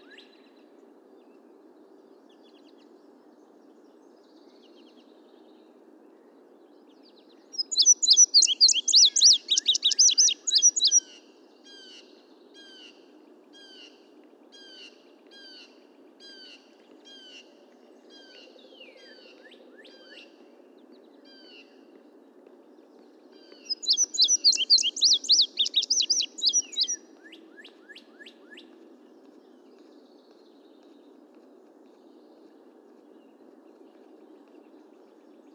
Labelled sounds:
Indigo Bunting (Passerina cyanea)
- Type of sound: song